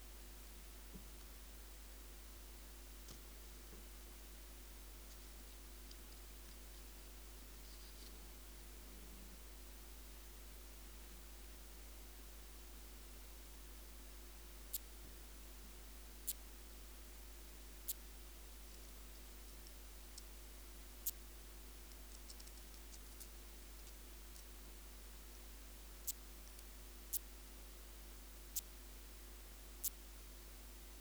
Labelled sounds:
Raymond's Bush-cricket (Yersinella raymondii)
- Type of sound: calling song